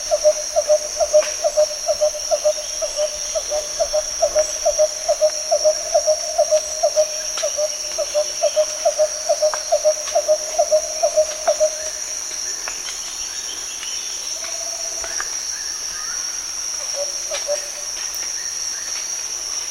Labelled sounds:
Golden-whiskered Barbet (Psilopogon chrysopogon)
- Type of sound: song